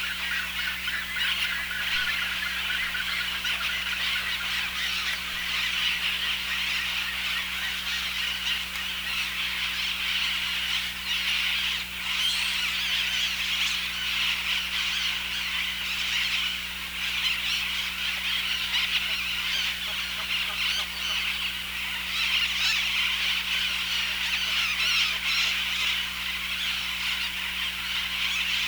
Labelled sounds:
Blue-crowned Parakeet (Thectocercus acuticaudatus)
- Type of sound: flight call